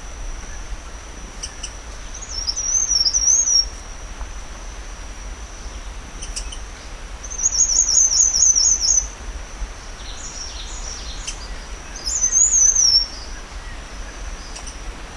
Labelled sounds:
Yellow-breasted Warbler (Phylloscopus montis)